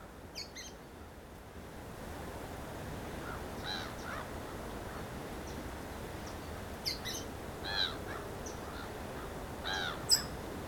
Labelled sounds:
Grey-headed Gull (Chroicocephalus cirrocephalus)
- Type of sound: flight call
- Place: Victoria, Entre Ríos, Argentina
- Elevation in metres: 10
- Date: 2021-09-05 15:30
- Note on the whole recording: Individuos volando en círculos aprovechando fuertes vientos del sector SE. Islas en frente a Rosario